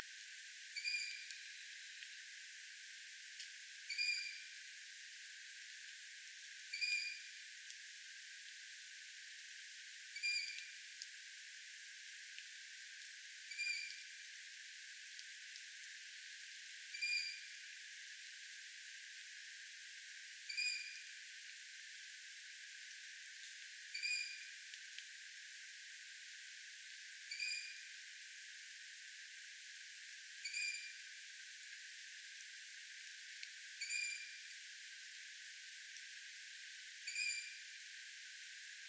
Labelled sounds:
Long-eared Owl (Asio otus)
- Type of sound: begging call
- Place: Hinsdale County, Colorado, United States
- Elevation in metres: 2000
- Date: 2005-06-22 22:30